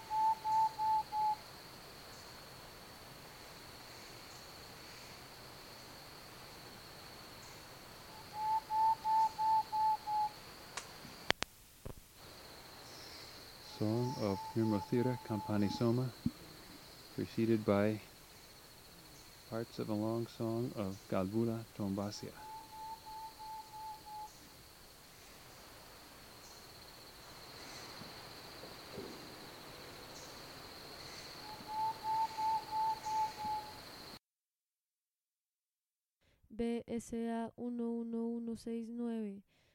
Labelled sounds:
Thrush-like Antpitta (Myrmothera campanisona)
- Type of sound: song